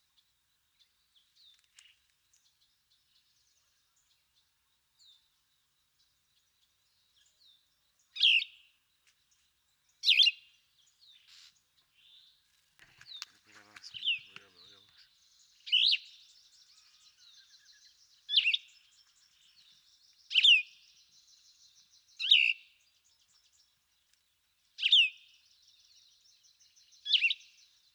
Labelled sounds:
Plumbeous Vireo (Vireo plumbeus)
- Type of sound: song